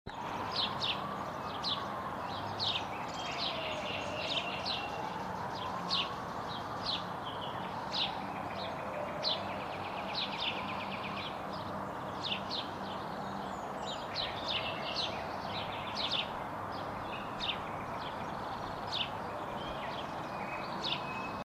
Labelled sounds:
House Sparrow (Passer domesticus)
- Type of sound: call
- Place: parque del tamarguillo, sevilla, andalucía, Spain
- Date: 2015-05-08